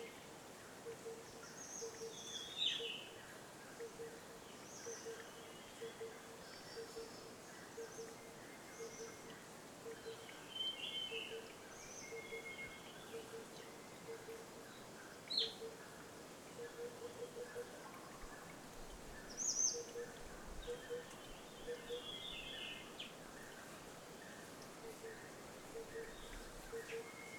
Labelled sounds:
Grey-chinned Minivet (Pericrocotus solaris)
- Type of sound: call